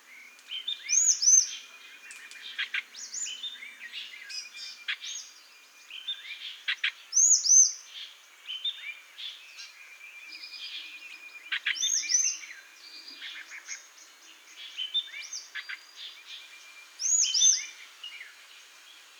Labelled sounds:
Grey-chinned Minivet (Pericrocotus solaris)
- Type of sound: call